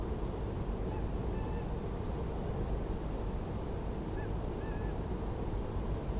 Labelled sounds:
Eurasian Coot (Fulica atra)
- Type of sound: flight call
- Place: Amsterdam, Amsterdam, Noord-Holland, Netherlands
- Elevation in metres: 10
- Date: 2016-03-11 23:30
- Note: 12 o'clock at night